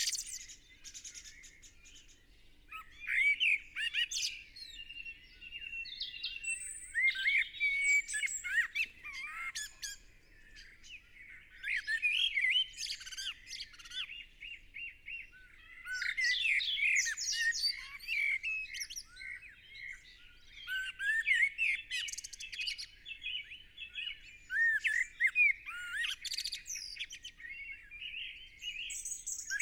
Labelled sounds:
Common Blackbird (Turdus merula)
- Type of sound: song